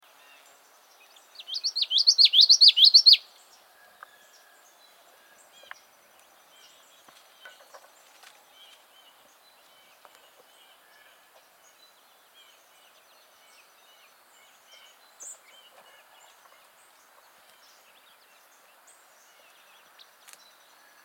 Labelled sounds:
Common Yellowthroat (Geothlypis trichas)
- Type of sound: song
- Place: Carver Park Reserve, Carver, Minnesota, United States
- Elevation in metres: 300
- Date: 2011-08-28 08:47
- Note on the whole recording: 3 widely spaced strophes, on walkway through tamarack bog. Recorded with Tascam DR-07 and Sennheiser ME66